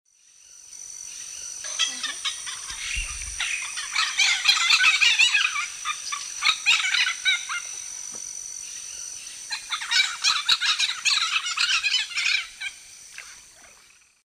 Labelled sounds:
Chestnut-fronted Macaw (Ara severus)
- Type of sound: flight call, flight calls
- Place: Sucumbíos: Imuyacocha (Lagartococha), Ecuador
- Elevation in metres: 190